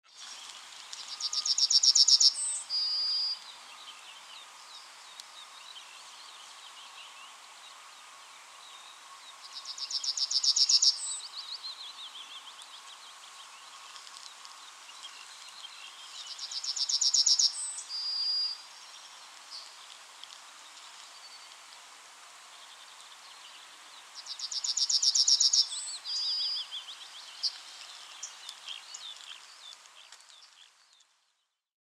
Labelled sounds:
Yellowhammer (Emberiza citrinella)
- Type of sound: song
- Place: Kreisfreie Stadt München (near München), Oberbayern, Bayern, Germany
- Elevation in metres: 500
- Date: 2021-06-07 12:00
- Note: Lowcut at 1khz hicut by at 10 khz